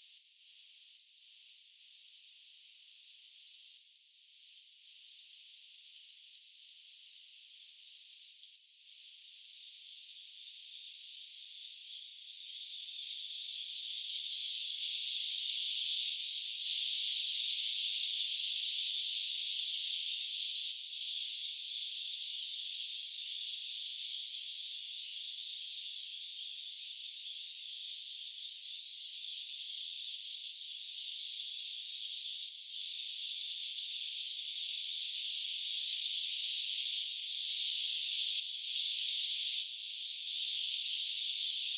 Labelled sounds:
European Robin (Erithacus rubecula)
- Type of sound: call